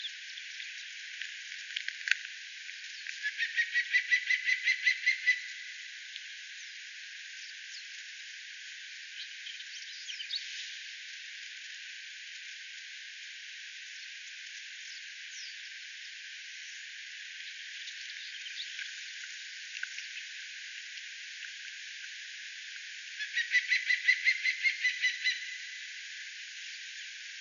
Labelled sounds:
Black-chested Buzzard-Eagle (Geranoaetus melanoleucus)
- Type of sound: call
- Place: San Marcos, Cajamarca, Peru
- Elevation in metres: 2600
- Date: 2017-10-29 07:00